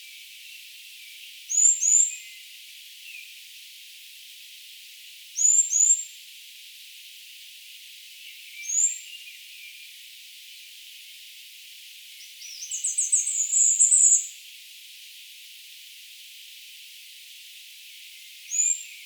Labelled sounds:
Madeira Firecrest (Regulus madeirensis)